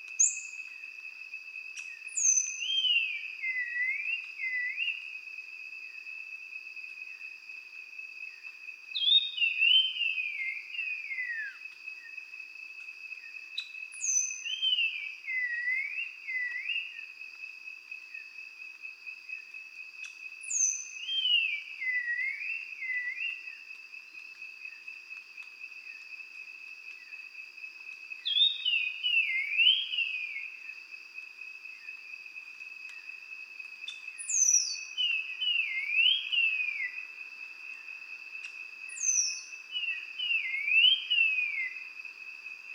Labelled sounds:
Red-and-black Grosbeak (Periporphyrus erythromelas)